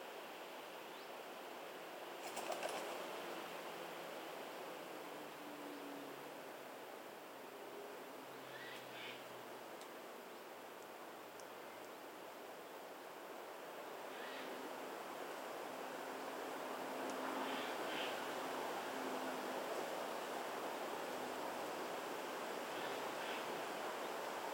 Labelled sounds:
Grey Heron (Ardea cinerea)
- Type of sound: call
- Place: Bobingen / Schwettinger -in Bayern, Germany
- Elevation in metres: 516
- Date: 2019-09-02 12:30
- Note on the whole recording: "..& wings & moving" -- recordered in a riverside forest of a pond, beneath a creek -- sound was trapped -- ...for 4 days between 5,00-19,30 h MEZ..and between 21,00-4,30 h MEZ...EACH DAY -{{ the analyze of the birds is not shure...couse no bird seen }} background noise is strong the little creek beneath my recorder & some wind ....and farer away traffic noise , sorry. date/time now: monday 2.9.19--12,20-19,30 h MEZ place: ( KUSAwoidMITTEbiotogebieNpondCREEK ). .. ALL birds of THIS 4 days-place-session . please when you use heaadphones..don't turn on so loud the sound...couse the squirrels on my recorder and the Ardea cinerea moving in the creek ....can be very loud!